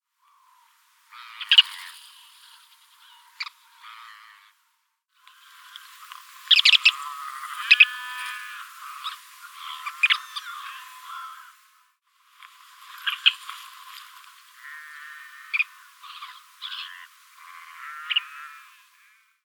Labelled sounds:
Ruddy Turnstone (Arenaria interpres)
- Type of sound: alarm call
- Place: Helmsand, Elpersbüttel, Dithmarschen, Germany
- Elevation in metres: 0
- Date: 2012-08-24